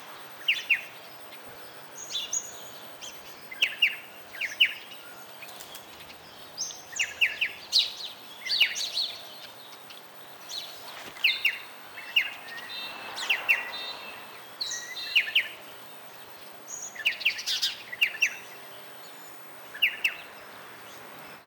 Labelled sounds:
Striated Pardalote (Pardalotus striatus)
- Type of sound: song
- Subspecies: substriatus
- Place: Stop School Military Rd / Recreation Parade (near Semaphore Park), City of Charles Sturt, South Australia, Australia
- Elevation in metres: 0
- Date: 2022-09-30 08:19